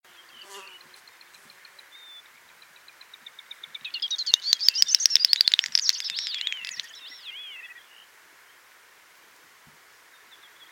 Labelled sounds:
Great Snipe (Gallinago media)
- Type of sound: song
- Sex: male
- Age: adult
- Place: Skjellbreid, Lierne Municipality, Trøndelag, Norway
- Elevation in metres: 650
- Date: 2020-06-20 22:05